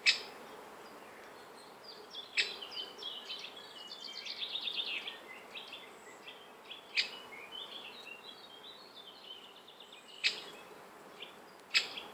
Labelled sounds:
Great Spotted Woodpecker (Dendrocopos major)
- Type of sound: alarm call